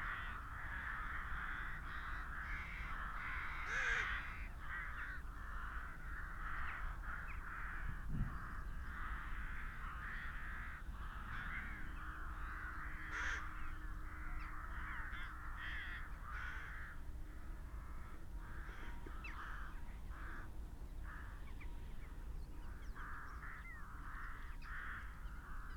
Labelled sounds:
Rook (Corvus frugilegus)